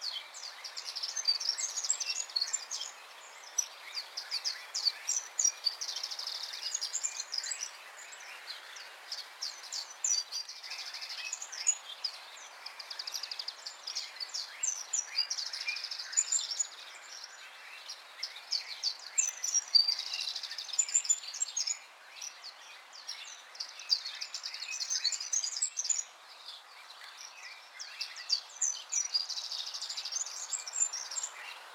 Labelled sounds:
Purple-banded Sunbird (Cinnyris bifasciatus)
- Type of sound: song